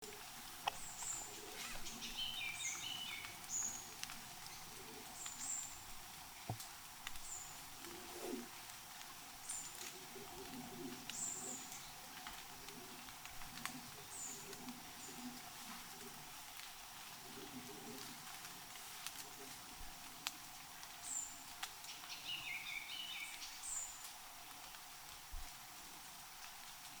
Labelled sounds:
Red-crowned Ant Tanager (Habia rubica)
- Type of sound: song
- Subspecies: rubica
- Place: Monte Alegre, Telêmaco Borba, Paraná, Brazil
- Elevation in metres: 850
- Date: 2014-02-22 06:00
- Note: FCF0866 - Fonoteca Casa da Floresta